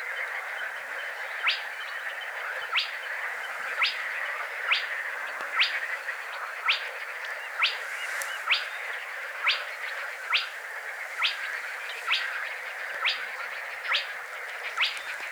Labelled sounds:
Spotted Crake (Porzana porzana)
- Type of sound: song
- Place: Gmina Goniądz (near Goniądz), Powiat moniecki, Podlaskie, Poland
- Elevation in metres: 110
- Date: 2022-05-12 22:00